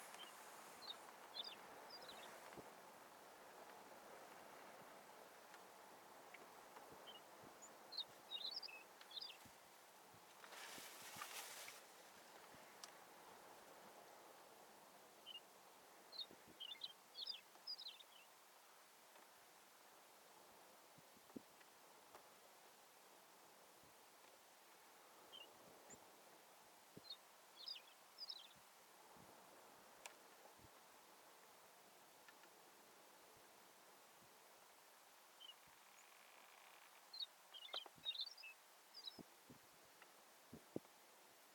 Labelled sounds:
Thick-billed Longspur (Rhynchophanes mccownii)
- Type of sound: song
- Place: Sportsmen's Lake Rd., Albany County, Wyoming, United States
- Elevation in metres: 2300
- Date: 2017-06-17 15:30